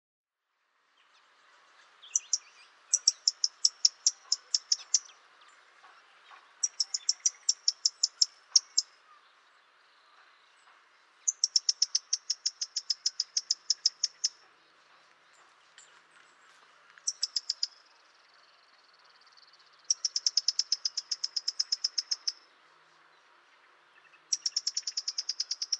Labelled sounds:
Dusky-tailed Canastero (Pseudasthenes humicola)
- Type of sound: call
- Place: Valparaiso area, V Región, Chile
- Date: 2018-12-07 19:00